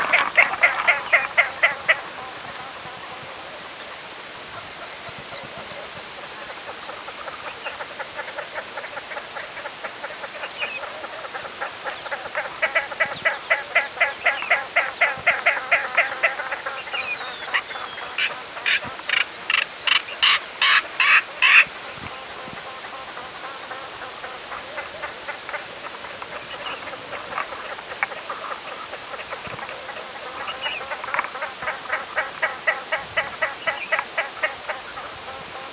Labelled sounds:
African Snipe (Gallinago nigripennis)
- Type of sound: call
- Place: Klerksdorp, Southern DC, North West, South Africa
- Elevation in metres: 1400
- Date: 2019-05-12 15:30
- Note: Birds calling from dense, dry grass close to stream